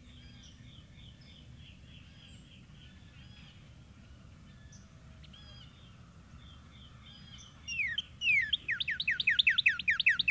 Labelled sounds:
Northern Cardinal (Cardinalis cardinalis)
- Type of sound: song